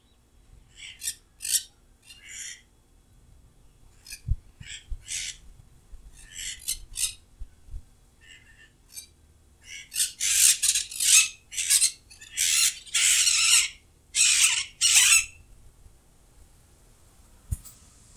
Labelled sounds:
Blue-crowned Parakeet (Thectocercus acuticaudatus)
- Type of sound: song
- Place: Las Malvinas, Falcón, Venezuela
- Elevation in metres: 10
- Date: 2023-04-14 07:30